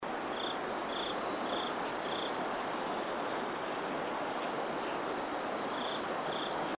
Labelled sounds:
Small Niltava (Niltava macgrigoriae)
- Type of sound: song
- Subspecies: signata
- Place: Tingtibi, Zhemgang, Bhutan
- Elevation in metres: 550
- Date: 2012-11-11 18:00
- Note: Just above camp in open wood and brush next to the road